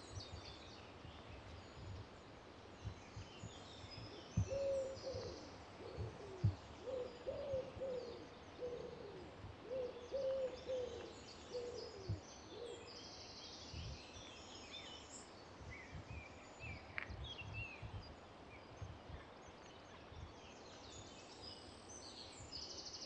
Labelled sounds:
Common Wood Pigeon (Columba palumbus)
- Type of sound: song